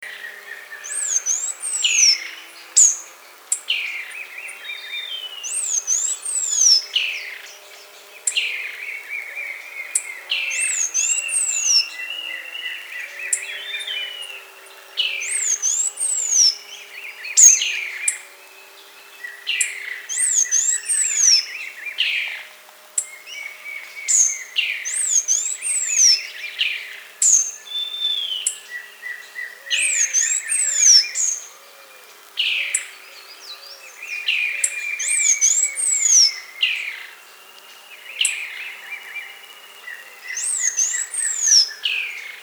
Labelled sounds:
Half-collared Sparrow (Arremon semitorquatus)
- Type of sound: song
- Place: Distrito São Luis, Londrina, Paraná, Brazil
- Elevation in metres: 560
- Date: 2009-08-04
- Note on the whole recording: Resposta ao play-back (response to play-back); primeiro registro para o norte do PR, artigo em prepararação (first record for northern PR, preparing article)